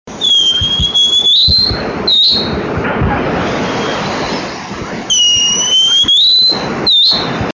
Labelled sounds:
Northern Schiffornis (Schiffornis veraepacis)
- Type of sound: song
- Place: Parque Nacional Cerros de Amotape - Tumbes, Peru
- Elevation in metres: 500
- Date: 2007-01-03 12:00